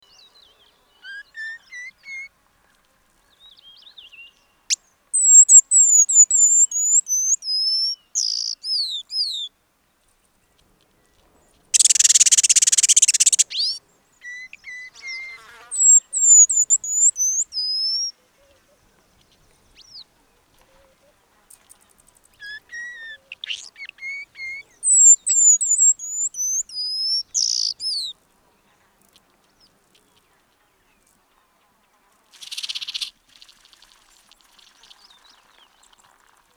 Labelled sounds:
Long-tailed Paradise Whydah (Vidua paradisaea)
- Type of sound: song
- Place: Awash National Park, Ethiopia
- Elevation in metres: 1000
- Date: 2014-12-25 10:30
- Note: natural vocalization; song from a male bird perched on top of a tall tree in fairly open grassland and thornscrub. At the end of the cut the bird flies away and the unusual wing sound can be heard